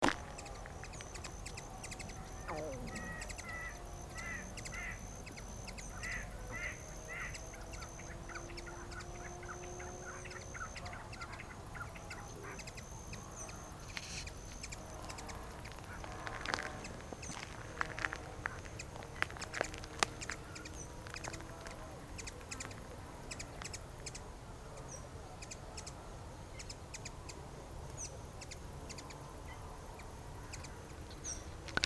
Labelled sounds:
Ruby-throated Hummingbird (Archilochus colubris)
- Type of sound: flight call
- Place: Laguna Villa Royal, Caserío La Paz, Honduras
- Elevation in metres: 1000
- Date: 2016-10-31 08:00